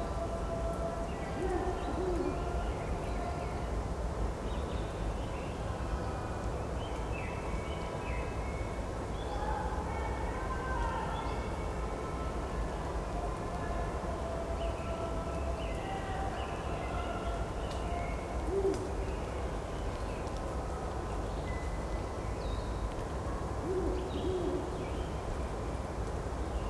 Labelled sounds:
Ural Owl (Strix uralensis)